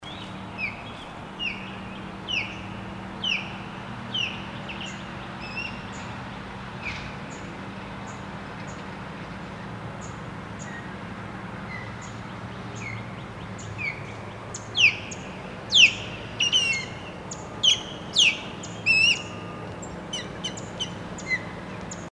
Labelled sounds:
Western Osprey (Pandion haliaetus)
- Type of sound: song
- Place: Anclote Gulf Park, Holiday, Pasco, Florida, United States
- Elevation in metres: 0
- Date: 2013-04-02 07:30
- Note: A perched bird singing from a dead tree